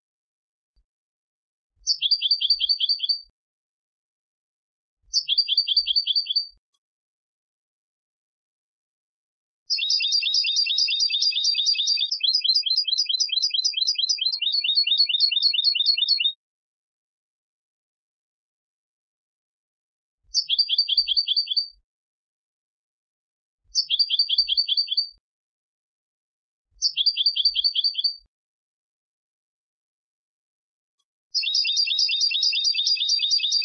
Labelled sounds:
European Goldfinch (Carduelis carduelis)
- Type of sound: song